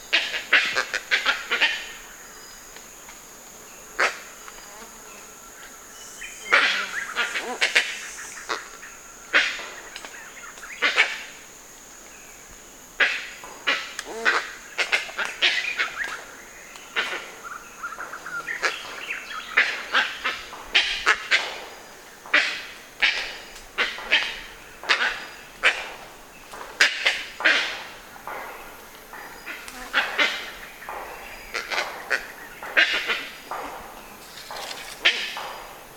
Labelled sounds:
White-thighed Hornbill (Bycanistes albotibialis)
- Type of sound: call
- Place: Budongo forest, Royal Mile, Bujenje (near Masindi), Masindi, Western Region, Uganda
- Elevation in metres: 1100
- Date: 2018-07-25 00:00